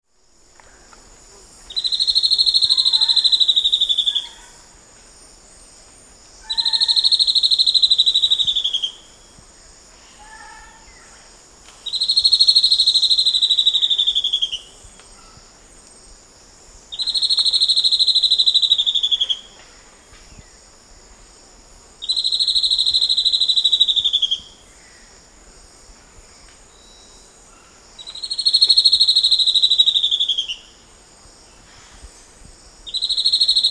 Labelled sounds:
Spot-winged Antbird (Myrmelastes leucostigma)
- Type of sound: song
- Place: Otorongo Lodge, Loreto, Peru
- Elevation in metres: 85
- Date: 2011-08-08 11:43
- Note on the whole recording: Male after playback. Dense understory along small creek in terra firme